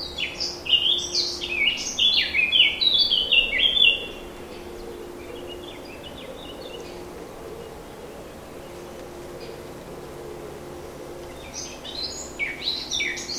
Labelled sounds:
Eurasian Blackcap (Sylvia atricapilla)
- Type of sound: song